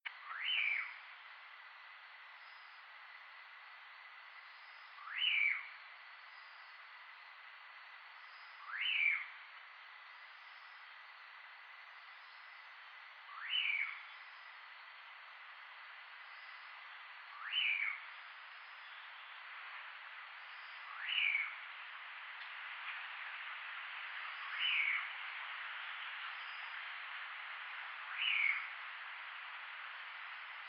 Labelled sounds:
Pauraque (Nyctidromus albicollis)
- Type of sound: call, song
- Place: Arenal Volcano NP (Observatory Lodge), Alajuela, Costa Rica
- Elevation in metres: 750
- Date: 2019-02-18 22:00